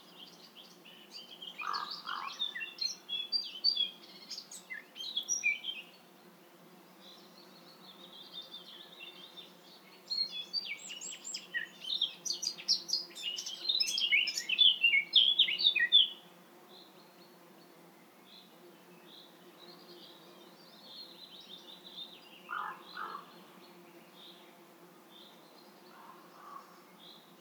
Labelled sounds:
Eurasian Blackcap (Sylvia atricapilla)
- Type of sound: song